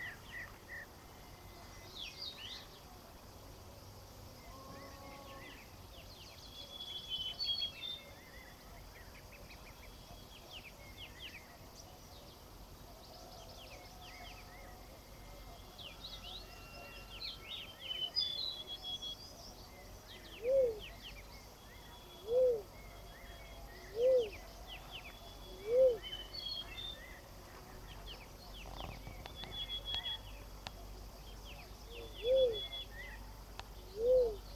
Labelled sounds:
Barred Cuckoo-Dove (Macropygia unchall)
- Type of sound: call